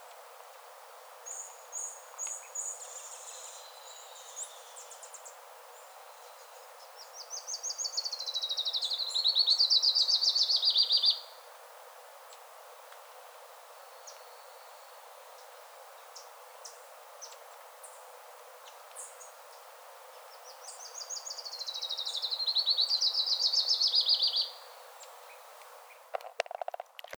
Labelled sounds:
Pale-legged Warbler (Myiothlypis signata)
- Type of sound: song